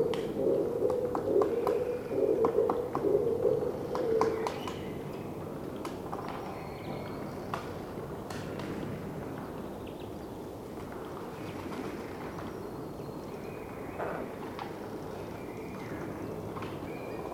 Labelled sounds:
Stock Dove (Columba oenas)
- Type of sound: song